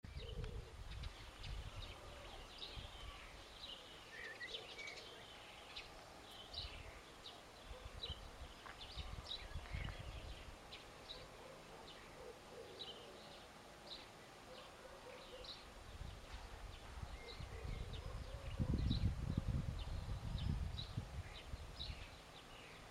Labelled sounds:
Common Wood Pigeon (Columba palumbus)
- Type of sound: song
- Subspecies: palumbus
- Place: Toky, Pidvolochys'kyi district, Ternopil's'ka oblast, Ukraine
- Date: 2022-04-08 18:50